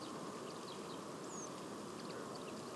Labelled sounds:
Red-throated Pipit (Anthus cervinus)
- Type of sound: flight call
- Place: Schaijk, Landerd, Noord-Brabant, Netherlands
- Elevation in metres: 20
- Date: 2022-10-10 11:25